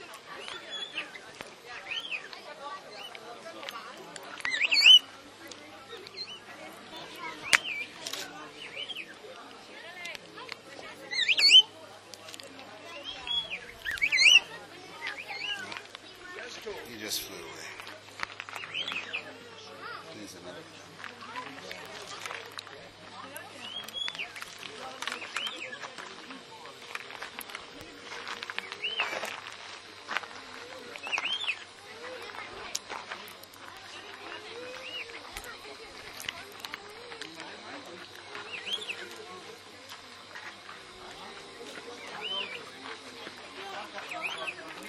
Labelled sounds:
Tristram's Starling (Onychognathus tristramii)
- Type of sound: call
- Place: Masada, Israel
- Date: 2011-04-16 13:00
- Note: Noise from people partially filtered out. Flying around bottom of cliffs at Masada. Seen just about everywhere, even at the top